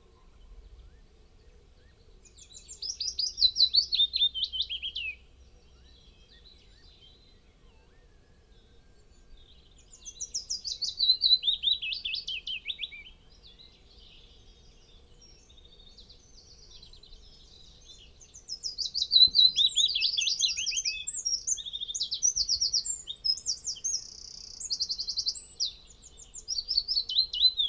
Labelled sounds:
Willow Warbler (Phylloscopus trochilus)
- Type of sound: song